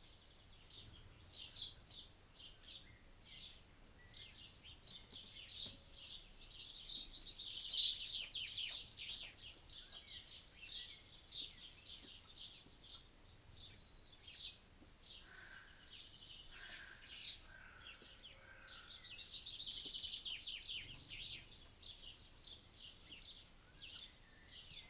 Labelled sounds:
House Sparrow (Passer domesticus)
- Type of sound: call